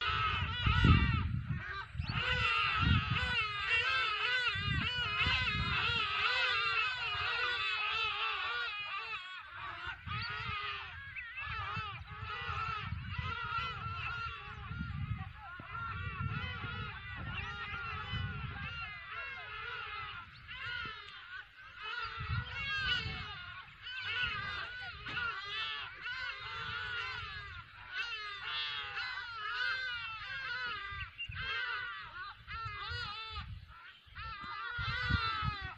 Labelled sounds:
Hadada Ibis (Bostrychia hagedash)
- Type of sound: flight call
- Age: adult
- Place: Mandegee farm, oloitoktok, Kenya
- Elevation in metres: 1500
- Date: 2020-10-27 8:23
- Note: several flying above